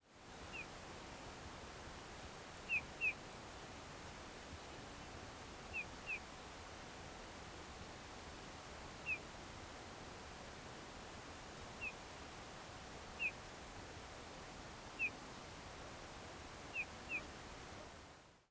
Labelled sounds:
Eurasian Bullfinch (Pyrrhula pyrrhula)
- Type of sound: call
- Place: Gäfner Höhe, Laterns, Vorarlberg, Austria
- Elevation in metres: 1800
- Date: 2021-10-20 13:20